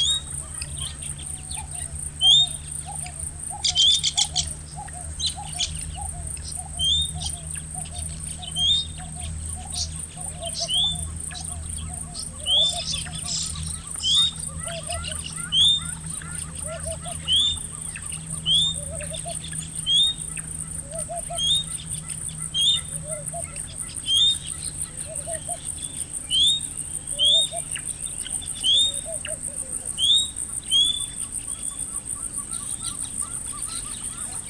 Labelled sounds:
Anteater Chat (Myrmecocichla aethiops)
- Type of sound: call